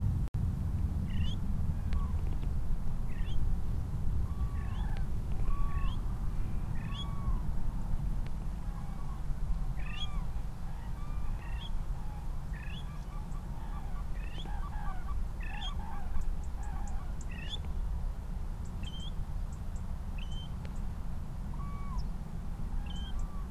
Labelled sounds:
Great Grey Shrike (Lanius excubitor)
- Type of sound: call, song
- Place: Dahme-Spreewald (near Heidesee), Brandenburg, Germany
- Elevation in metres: 30
- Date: 2014-10-24 09:36